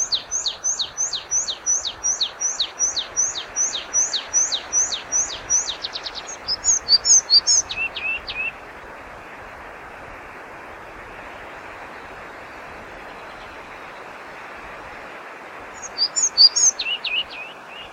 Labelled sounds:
Semicollared Flycatcher (Ficedula semitorquata)
- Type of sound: song